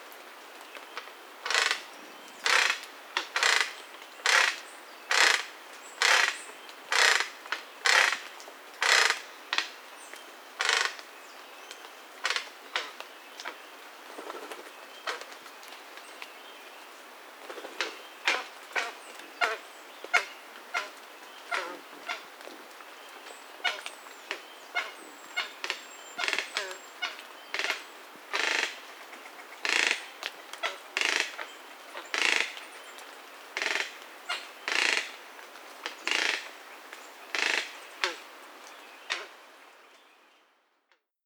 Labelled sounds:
Black-billed Mountain Toucan (Andigena nigrirostris)
- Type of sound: call
- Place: Guacamayos Ridge, Napo, Ecuador
- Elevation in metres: 2200
- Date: 2017-10-16 08:30